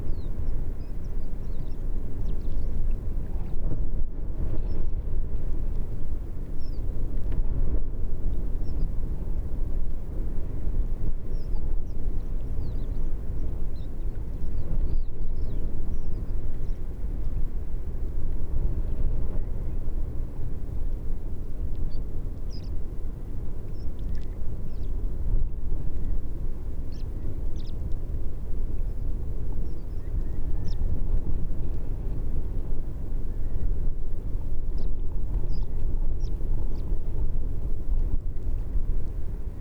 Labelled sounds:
Horned Lark (Eremophila alpestris)
- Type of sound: call